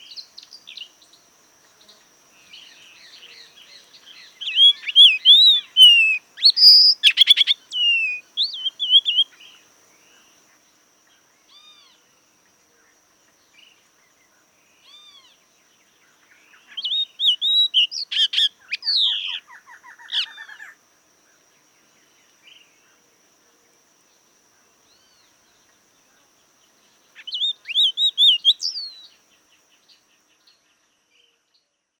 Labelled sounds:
Variable Oriole (Icterus pyrrhopterus)
- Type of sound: song